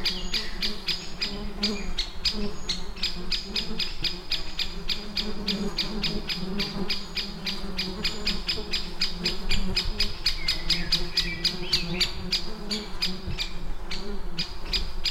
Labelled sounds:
Great Spotted Woodpecker (Dendrocopos major)
- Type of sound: alarm call